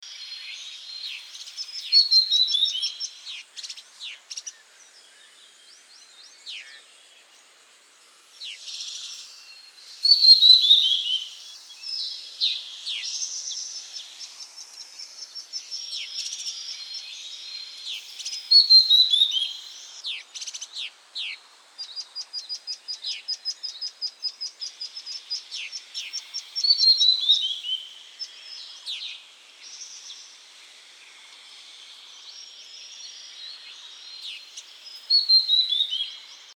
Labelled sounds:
White-breasted Parrotbill (Psittiparus ruficeps)
- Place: Zhemgang, Zhemgang District, Bhutan
- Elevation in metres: 600
- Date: 2023-04-30 07:00
- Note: Some editing to reduce background noise